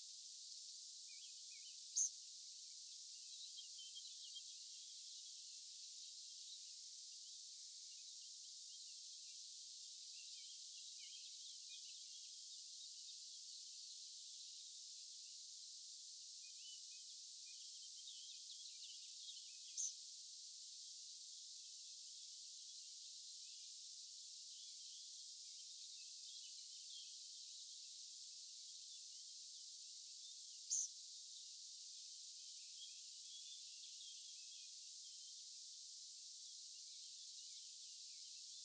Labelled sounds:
Tree Pipit (Anthus trivialis)
- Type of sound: flight call